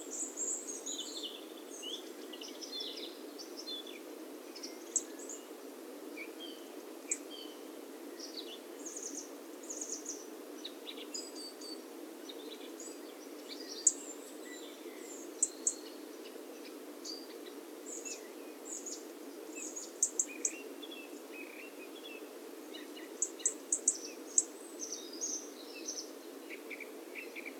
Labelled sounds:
European Robin (Erithacus rubecula)
- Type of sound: song